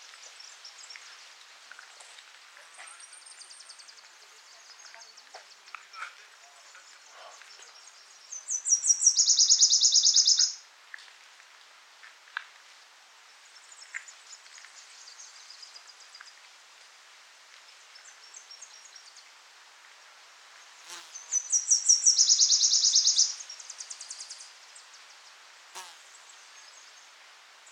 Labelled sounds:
Nashville Warbler (Leiothlypis ruficapilla)
- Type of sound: song